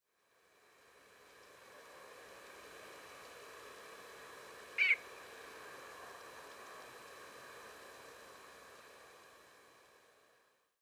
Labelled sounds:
Little Bittern (Ixobrychus minutus)
- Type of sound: nocturnal flight call
- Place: Bodegraven, Bodegraven-Reeuwijk, Zuid-Holland, Netherlands
- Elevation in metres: 0
- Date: 2023-08-27 01:27